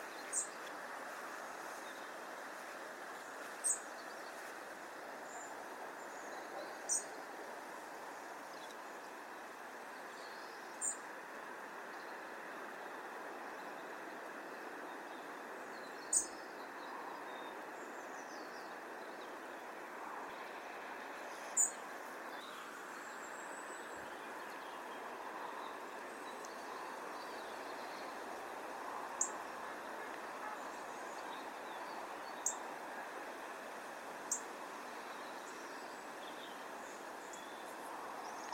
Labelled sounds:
European Robin (Erithacus rubecula)
- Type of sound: call
- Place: Estuário do Âncora, Caminha, Viana do Castelo, Portugal
- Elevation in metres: 0
- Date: 2022-09-30 18:41